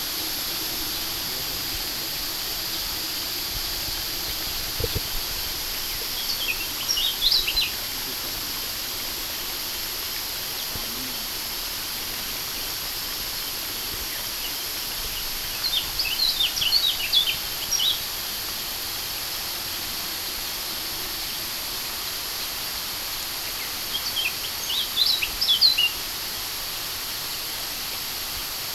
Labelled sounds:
Oya Tabu White-eye (Zosterops crookshanki)
- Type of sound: song